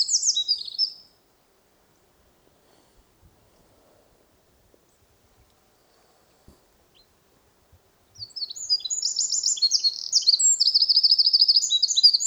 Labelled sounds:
Eurasian Wren (Troglodytes troglodytes)
- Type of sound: song